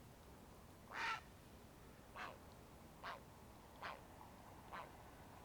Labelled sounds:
Grey Heron (Ardea cinerea)
- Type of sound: nocturnal flight call
- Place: Gmina Rydzyna (near Dąbcze), leszczyński, Greater Poland Voivodeship, Poland
- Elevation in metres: 90
- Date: 2021-09-03 00:50
- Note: Small artificial water reservoir. Left recorder Zoom H1n. No edit